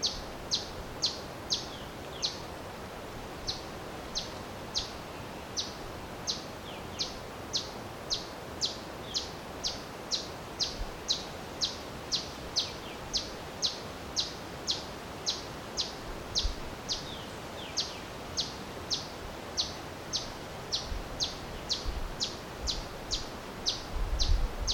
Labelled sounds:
Common Bush Tanager (Chlorospingus flavopectus)